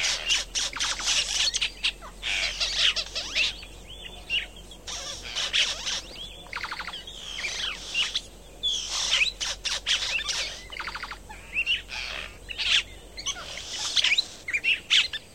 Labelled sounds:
Yellow-rumped Cacique (Cacicus cela)
- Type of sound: vocalizations at the colony